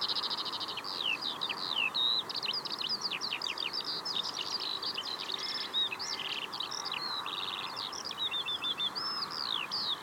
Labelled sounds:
Eurasian Skylark (Alauda arvensis)
- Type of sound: song